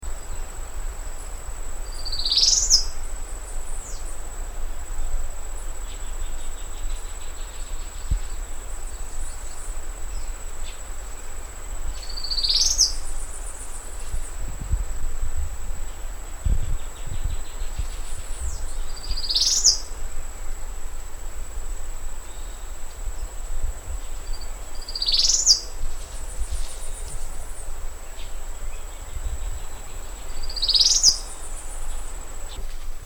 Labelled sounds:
Bay Wren (Cantorchilus nigricapillus)
- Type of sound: call
- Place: Tachina, Esmeraldas, Ecuador
- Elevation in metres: 100
- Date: 2006-06-03 9:15